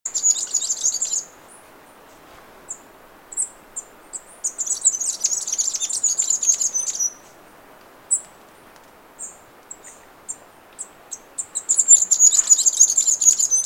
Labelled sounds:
Masked Flowerpiercer (Diglossa cyanea)
- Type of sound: song
- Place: Cajamarca, Tolima, Colombia
- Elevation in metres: 3000
- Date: 2013-03-19 08:30
- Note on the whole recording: Ref: OHM283